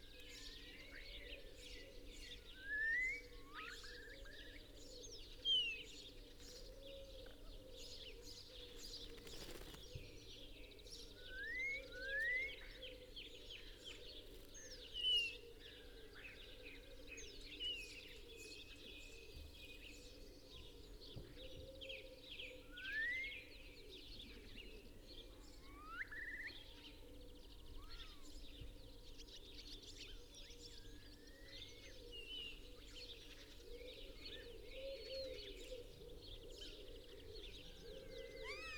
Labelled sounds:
Common Starling (Sturnus vulgaris)
- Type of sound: call